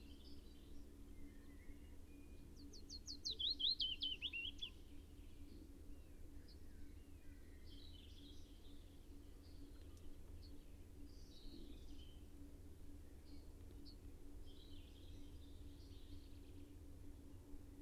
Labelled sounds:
Willow Warbler (Phylloscopus trochilus)
- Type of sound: song
- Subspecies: trochilus
- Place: Ryedale District, (near Helperthorpe), North Yorkshire, England, United Kingdom
- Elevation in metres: 80
- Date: 2019-05-06 06:29